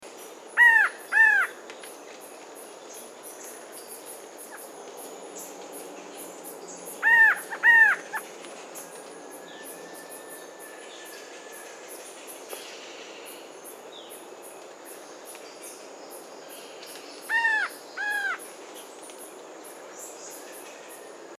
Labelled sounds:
Black-hooded Antshrike (Thamnophilus bridgesi)
- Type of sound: call
- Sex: male
- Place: Carara NP Loop trail, Costa Rica
- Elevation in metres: 90
- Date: 2016-11-20 13:18